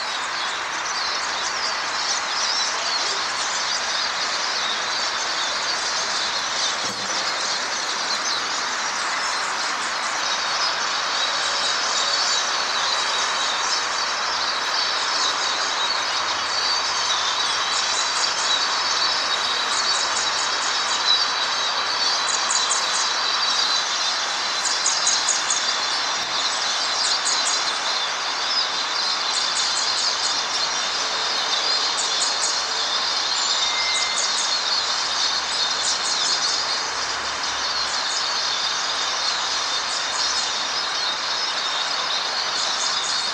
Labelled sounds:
Eurasian Siskin (Spinus spinus)
- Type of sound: call